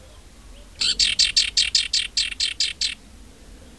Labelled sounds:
Sardinian Warbler (Curruca melanocephala)
- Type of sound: alarm call
- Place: Località Poderone, Magliano in Toscana, Grosseto, Italy
- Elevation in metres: 130
- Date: 2004-05-09 19:30
- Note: from a male bird